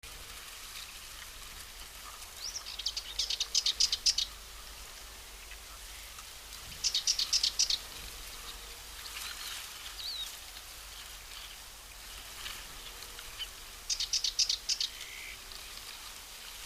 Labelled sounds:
Sardinian Warbler (Curruca melanocephala)
- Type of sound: call, song
- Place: bollullos par del condado, huelva, andalucía, Spain
- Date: 2016-06-25